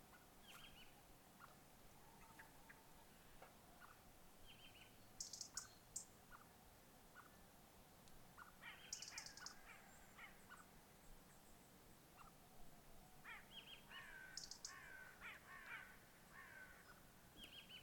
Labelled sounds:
Eurasian Golden Oriole (Oriolus oriolus)